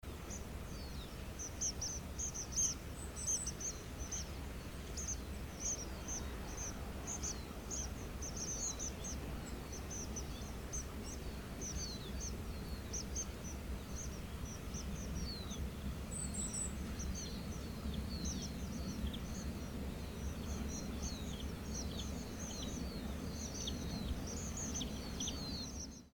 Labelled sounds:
Tree Pipit (Anthus trivialis)
- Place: Helsinki, Santahamina, Finland
- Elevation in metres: 10
- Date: 2022-08-19 06:20
- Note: good migration morning